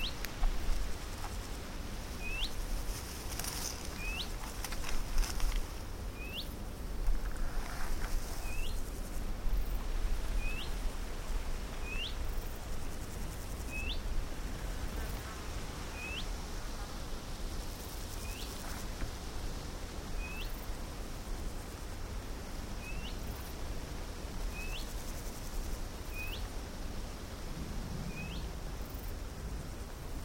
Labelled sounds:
Willow Warbler (Phylloscopus trochilus)
- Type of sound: call